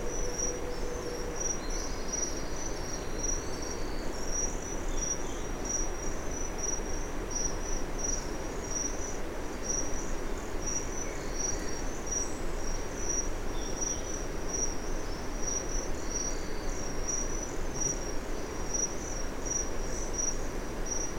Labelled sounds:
Variegated Antpitta (Grallaria varia)
- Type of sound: song